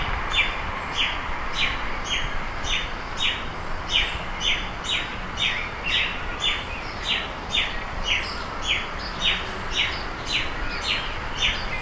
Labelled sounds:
Black-backed Puffback (Dryoscopus cubla)
- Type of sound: call
- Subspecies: cubla
- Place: South Ridge, Berea, Durban Metro, KwaZulu-Natal, South Africa
- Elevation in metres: 140
- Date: 2017-11-05 14:30
- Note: One of the calls while foraging/gleaning through mid canopy